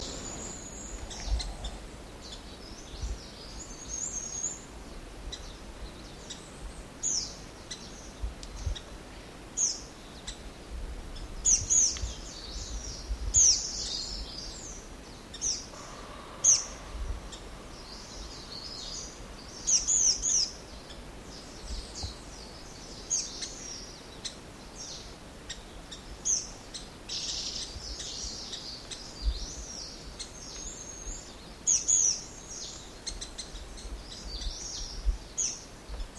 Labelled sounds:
Yellow-breasted Warbler (Phylloscopus montis)
- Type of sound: call
- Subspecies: paulinae
- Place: Timor Barat, Gunung Mutis, Indonesia
- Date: 1999-04-23
- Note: Previously published on AVoCet as AV5593. Certainty: 100%. ID determined by: not specifically indicated; recordist normally sees birds recorded and indicates if any question. GPS: GoogleEarth. could be song; dominant call through most of cut of uncertain ID